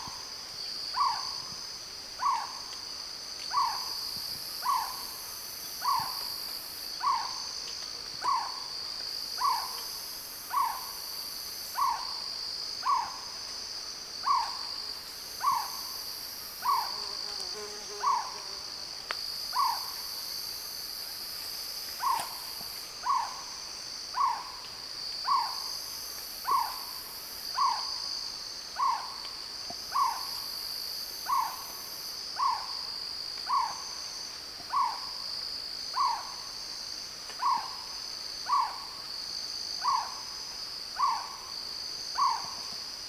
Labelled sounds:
Glittering Kingfisher (Caridonax fulgidus)
- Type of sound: call